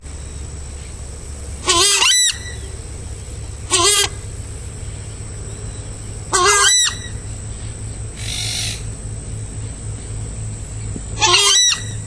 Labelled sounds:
Southern Screamer (Chauna torquata)
- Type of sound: song
- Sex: female, male
- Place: Santa Teresa -Rocha, Uruguay
- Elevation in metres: 30
- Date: 2012-01-27 10:00